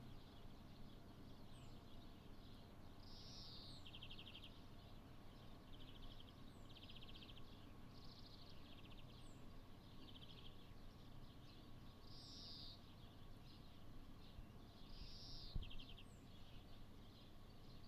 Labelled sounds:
European Greenfinch (Chloris chloris)
- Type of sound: song